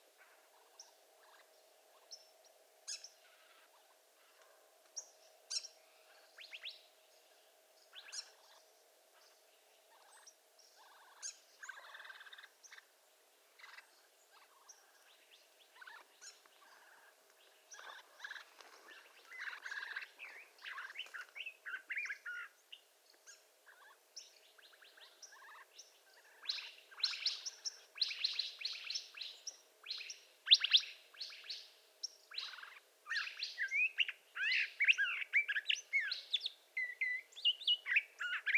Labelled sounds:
Curve-billed Thrasher (Toxostoma curvirostre)